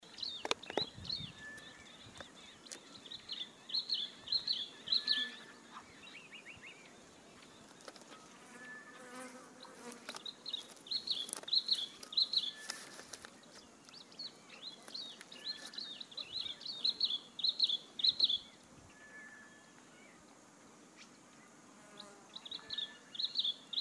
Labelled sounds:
Long-billed Crombec (Sylvietta rufescens)
- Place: Xaxaba, Ngamiland East, North-West District, Botswana
- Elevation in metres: 950
- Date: 2019-10-27 07:00
- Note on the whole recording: It was in a shrubby area of the delta. The local called it Black -collared Barbet, but the call does not sound like the one. Same bird as XC613437 but a different cut. Sounds like XC589516